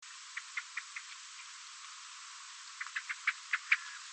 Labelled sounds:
Common Blackbird (Turdus merula)
- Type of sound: call
- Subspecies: merula
- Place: Beacon Hill, Northumberland, United Kingdom
- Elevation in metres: 185
- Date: 2010-11-25 09:00